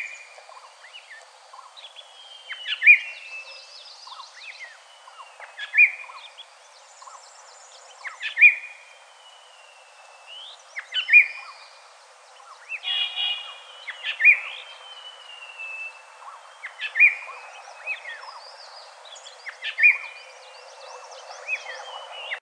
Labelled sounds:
Black-headed Shrike-babbler (Pteruthius rufiventer)
- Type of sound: song